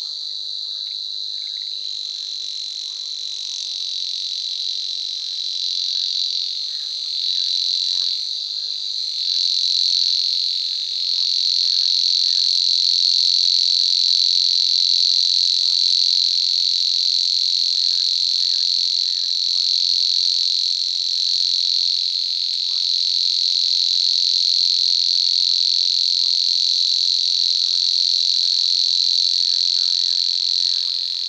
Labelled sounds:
Savi's Warbler (Locustella luscinioides)
- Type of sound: song